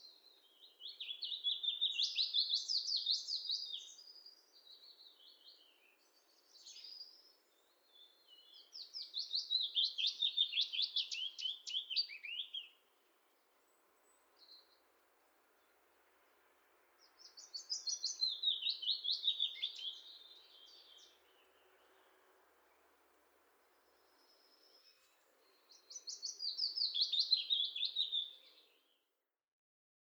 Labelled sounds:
Willow Warbler (Phylloscopus trochilus)
- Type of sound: song